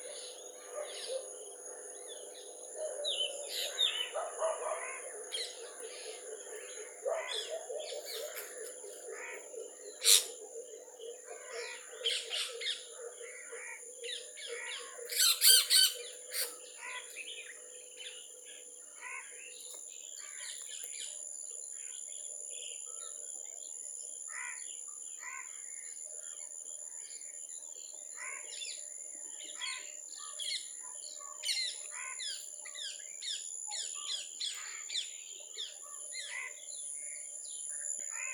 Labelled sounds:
Black Drongo (Dicrurus macrocercus)